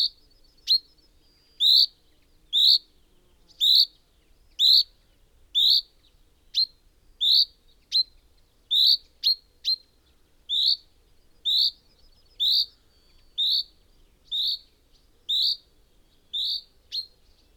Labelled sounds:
Common Chaffinch (Fringilla coelebs)
- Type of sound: call